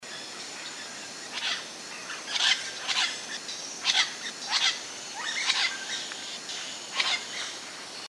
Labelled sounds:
Chestnut Woodpecker (Celeus elegans)
- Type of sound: call
- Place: Igarapé São José, Parque Nacional da Amazônia, Itaituba, Pará, Brazil
- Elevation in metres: 50
- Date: 2012-08-03 10:03
- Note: DCB 659-24c